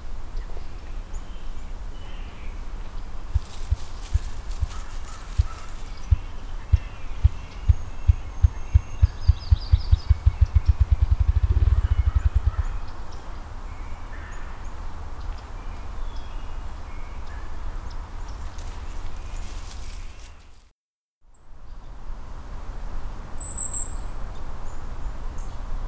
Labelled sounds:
Ruffed Grouse (Bonasa umbellus)
- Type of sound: drumming